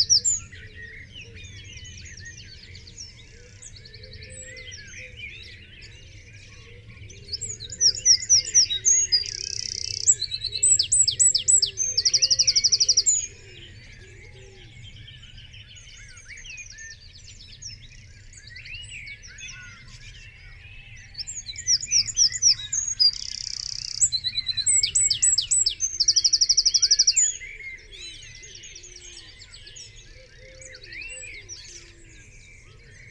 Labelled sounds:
Eurasian Wren (Troglodytes troglodytes)
- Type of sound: song